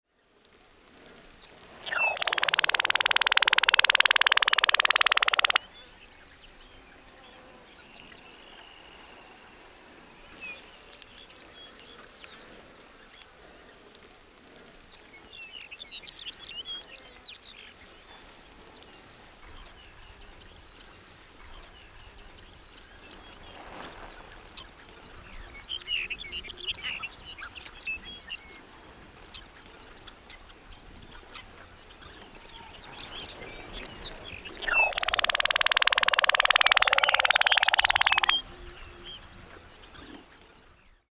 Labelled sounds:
Sharp-tailed Sandpiper (Calidris acuminata)
- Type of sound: song
- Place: Lena Delta -- Trofimovsk, Sakha Republic, Russian Federation
- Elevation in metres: 0
- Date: 2017-06-30 23:00
- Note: Flight display from the same bird as in XC425083, given in response to playback of the ground display. While giving the flight display, the bird would fly up over a small, drier ridge adjacent to wetter tundra, and then vocalize as it floated back to the ground. The interval in this cut was about the shortest we heard from displaying birds; more typically it would give one display and then not vocalize again for a long period